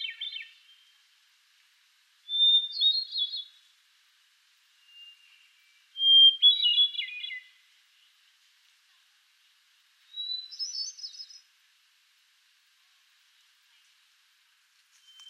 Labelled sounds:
Hermit Thrush (Catharus guttatus)